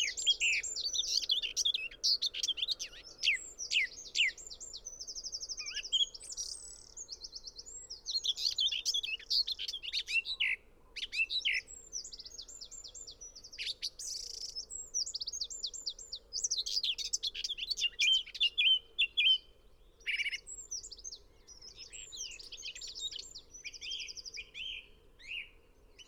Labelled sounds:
Eurasian Wren (Troglodytes troglodytes)
- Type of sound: song